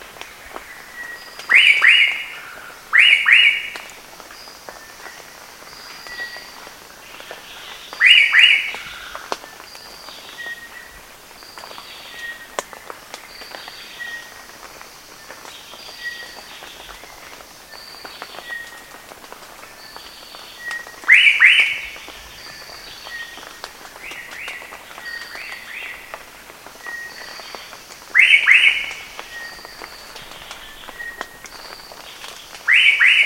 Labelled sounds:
Fülleborn's Boubou (Laniarius fuelleborni)
- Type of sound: call